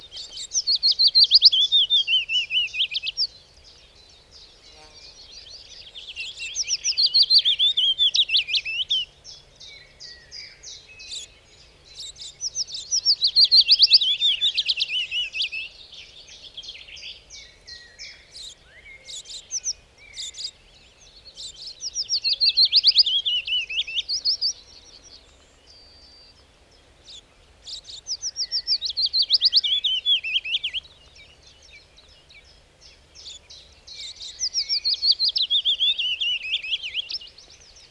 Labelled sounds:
Willow Warbler (Phylloscopus trochilus)
- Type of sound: song
- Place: Dithmarschen (near Heide), Schleswig-Holstein, Germany
- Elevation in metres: 0
- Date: 2019-06-05 19:25